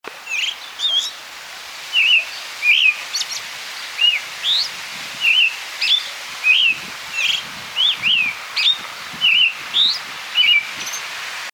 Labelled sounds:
Austral Thrush (Turdus falcklandii)
- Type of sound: song
- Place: San Carlos de Bariloche, Bariloche, Río Negro, Argentina
- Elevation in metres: 800
- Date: 2019-01-15 12:00
- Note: About 20ft away in suburban neighborhood with many large conifers